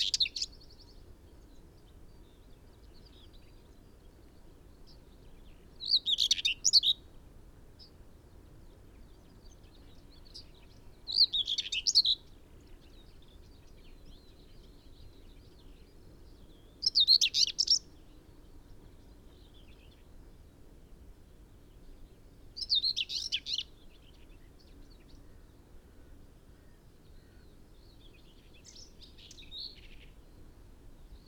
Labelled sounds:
Common Whitethroat (Curruca communis)
- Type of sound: song